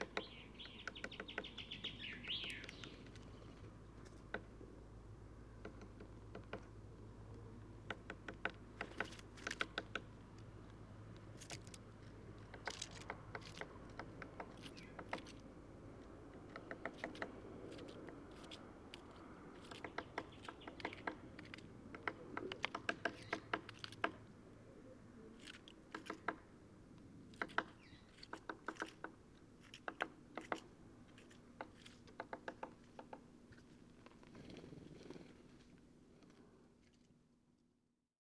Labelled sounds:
Great Spotted Woodpecker (Dendrocopos major)